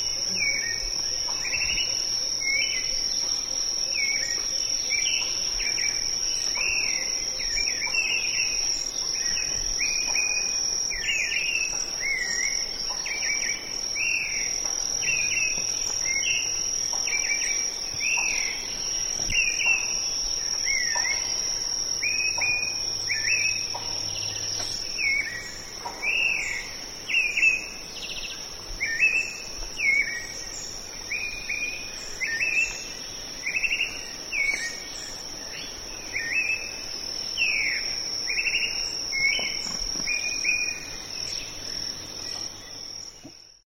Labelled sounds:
White-breasted Wood Wren (Henicorhina leucosticta)
- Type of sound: song